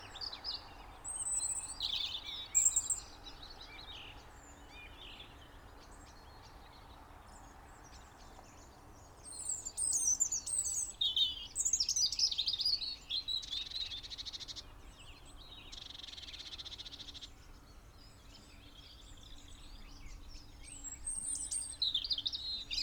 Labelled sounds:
European Robin (Erithacus rubecula)
- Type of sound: song
- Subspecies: melophilus
- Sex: male
- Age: adult
- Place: Ryedale District, (near Helperthorpe), North Yorkshire, England, United Kingdom
- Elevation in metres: 80
- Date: 2020-02-14 07:06
- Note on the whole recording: Robin song ... Rode lavaliers to LS 14 ... not filtered ... background noise ... lav mic clipped to branches ... taken from extended recording